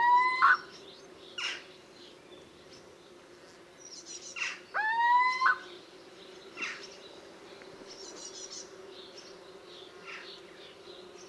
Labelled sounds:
Little Owl (Athene noctua)
- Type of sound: song